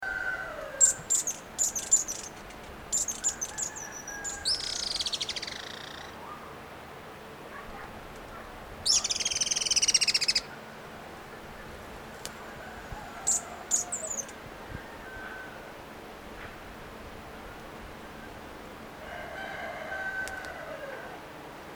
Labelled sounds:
Juan Fernandez Firecrown (Sephanoides fernandensis)
- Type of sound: call
- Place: Juan Fernández, Valparaiso, Región de Valparaíso, Chile
- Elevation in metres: 460
- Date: 2016-11-20 10:30